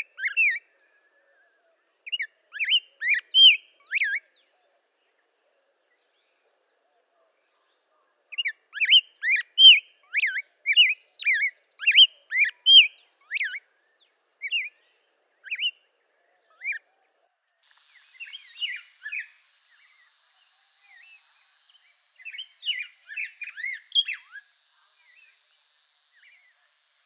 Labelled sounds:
Yellow Grosbeak (Pheucticus chrysopeplus)